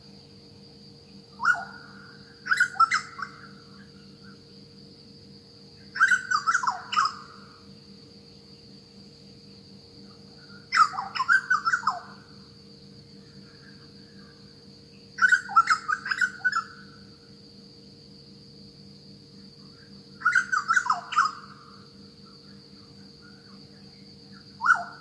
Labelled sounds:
Silver-backed Butcherbird (Cracticus argenteus)
- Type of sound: dawn song